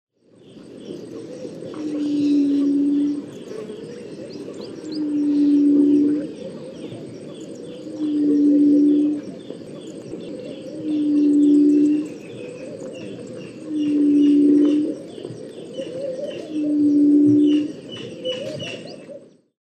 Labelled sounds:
Common Buttonquail (Turnix sylvaticus)
- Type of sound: song
- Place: Punda Maria area, Kruger National Park, Limpopo, South Africa
- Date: 2013-02-08 07:00